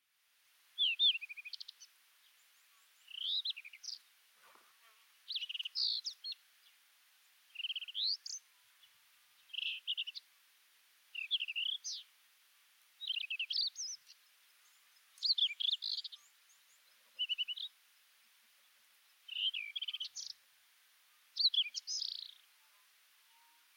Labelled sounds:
Rufous-tailed Scrub Robin (Cercotrichas galactotes)
- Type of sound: song
- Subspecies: minor
- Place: Toubab Dialaw, Thiès, Senegal
- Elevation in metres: 20
- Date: 2016-04-15 07:00
- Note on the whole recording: Singing for a long period from top of a bush shortly after sunrise, most likely resident ssp. minor. The only individual of this species seen in the area, which has a high density of Black Scrub-Robins